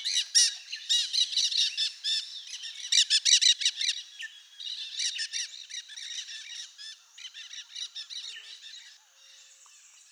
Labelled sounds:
Dusky-headed Parakeet (Aratinga weddellii)
- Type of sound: call
- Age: adult
- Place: Área Protegida y Reserva Natural Aquicuana, near Riberalta, Bolivia
- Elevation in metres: 140
- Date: 2023-10-20 06:55
- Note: six calling in flight